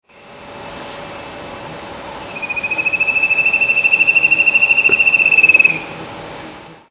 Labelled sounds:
Spot-backed Antshrike (Hypoedaleus guttatus)
- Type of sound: song
- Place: Serra de Itapetinga, Atibaia, São Paulo State, Brazil
- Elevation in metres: 1
- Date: 2008-12-06